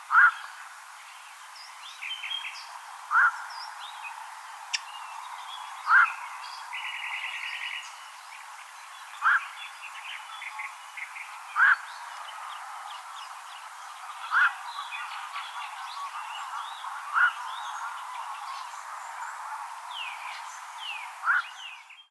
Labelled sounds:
Black-crowned Night Heron (Nycticorax nycticorax)
- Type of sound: call
- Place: Region Hannover (near Wunstorf), Niedersachsen, Germany
- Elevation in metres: 40
- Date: 2020-04-29 21:30